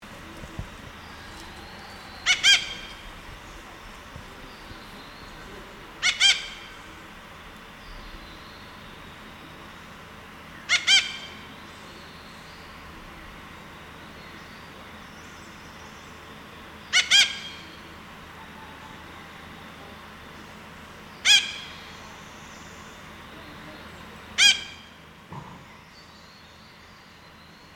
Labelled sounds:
Red-breasted Parakeet (Psittacula alexandri)
- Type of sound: song
- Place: Nameri National Park, Assam, India
- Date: 2009-02-09
- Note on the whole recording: Bird calling from tree at Nameri Eco Camp